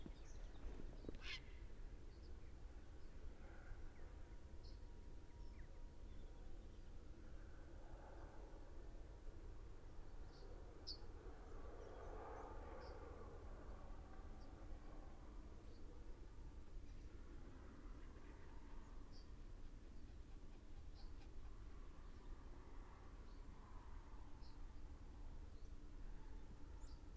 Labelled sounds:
Grey Heron (Ardea cinerea)
- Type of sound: call, flight call
- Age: adult
- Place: Ryedale District, (near West Lutton), North Yorkshire, England, United Kingdom
- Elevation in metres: 90
- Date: 2020-10-04 07:42
- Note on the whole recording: Grey heron call ... dpa 4060s in parabolic to MixPre3 ... not edited ... background noise